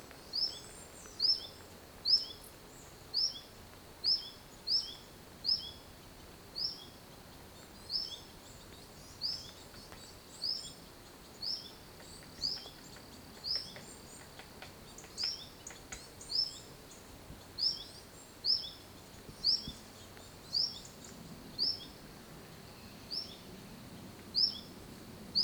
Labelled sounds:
Common Chiffchaff (Phylloscopus collybita)
- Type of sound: call
- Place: Naturpark Stromberg-Heuchelberg, Baden-Württemberg, Germany
- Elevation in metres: 360
- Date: 2017-07-15 14:19
- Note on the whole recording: Adult Chiffchaff calling nonstop and loud, even in flight and when hovering, searching for food for nearby juveniles. Sweeoo call. Deciduous forest. Cut 1 of 4. (XC380334, XC380335, XC380336) Common Chiffchaff (Phylloscopus collybita) sweeoo calls 2017